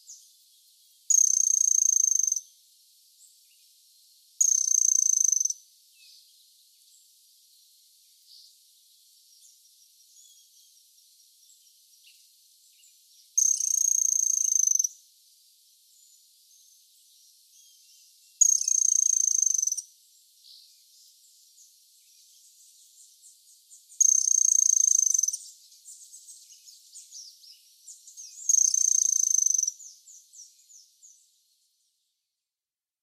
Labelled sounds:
White-barred Piculet (Picumnus cirratus)
- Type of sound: song